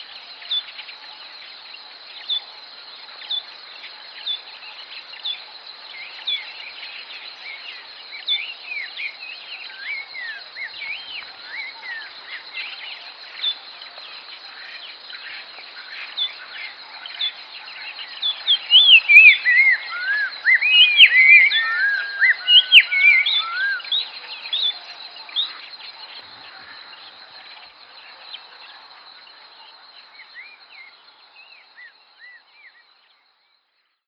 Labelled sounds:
Black-crowned Tchagra (Tchagra senegalus)
- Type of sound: song